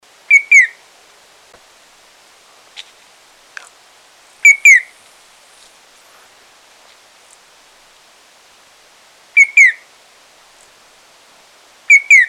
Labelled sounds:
Bolivian Antpitta (Grallaria cochabambae)
- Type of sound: song
- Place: El Cañadon, Cochabamba, Bolivia
- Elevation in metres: 2700
- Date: 2000-02-12 07:10